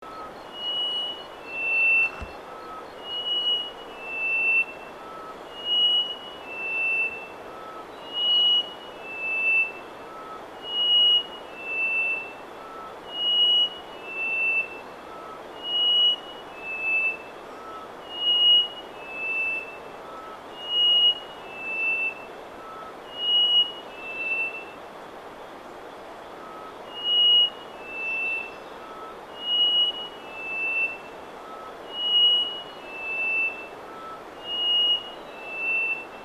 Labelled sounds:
Chestnut-breasted Wren (Cyphorhinus thoracicus)
- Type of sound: song
- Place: La Suiza (SFF Otun/Quimbaya), corregimiento La Florida, Pereira, Risaralda, Colombia
- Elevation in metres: 1900
- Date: 2010-01-29 10:00
- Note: might be two birds calling